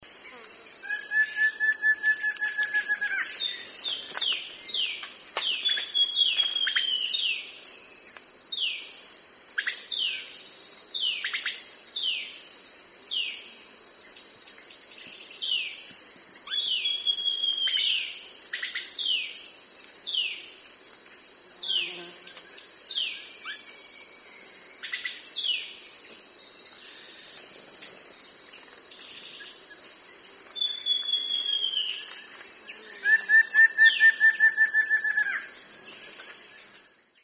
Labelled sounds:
Plain-winged Antshrike (Thamnophilus schistaceus)
- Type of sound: song
- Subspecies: capitalis
- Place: Rio Javarí, AM. Reserva Natural Palmarí, Brazil
- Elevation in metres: 80
- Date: 2003-09-21 10:55